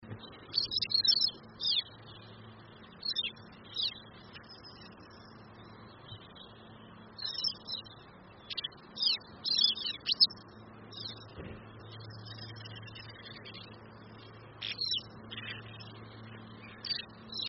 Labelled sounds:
Sand Martin (Riparia riparia)
- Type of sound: alarm call, call, flight call
- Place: Reims, Marne., France
- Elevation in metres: 100
- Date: 2021-05-01 10:00